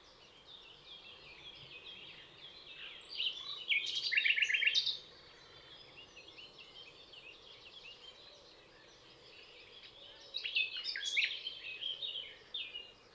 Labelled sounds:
Common Nightingale (Luscinia megarhynchos)
- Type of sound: song